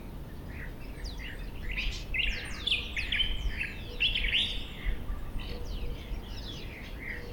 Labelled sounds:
Common Bulbul (Pycnonotus barbatus)
- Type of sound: song
- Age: adult
- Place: Campo de Gibraltar (near Tarifa), Cádiz, Andalucía, Spain
- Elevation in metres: 20
- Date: 2020-09-20 08:15